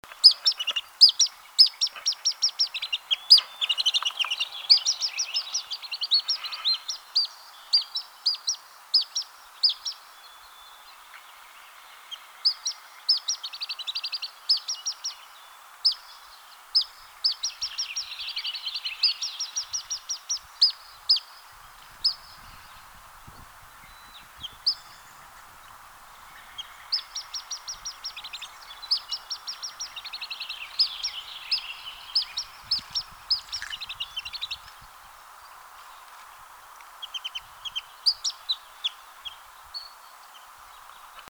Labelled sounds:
Pygmy Nuthatch (Sitta pygmaea)
- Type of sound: call, calling whilst foraging
- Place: Mammoth Lakes, Mono County, California, United States
- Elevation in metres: 2300
- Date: 2015-05-20 09:30